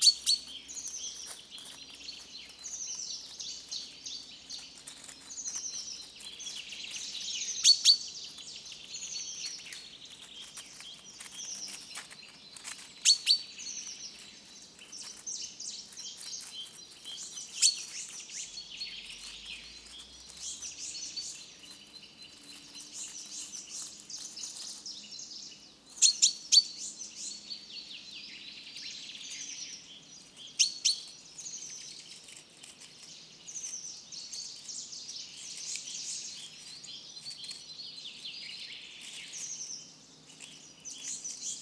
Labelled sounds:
Common Chaffinch (Fringilla coelebs)
- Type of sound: call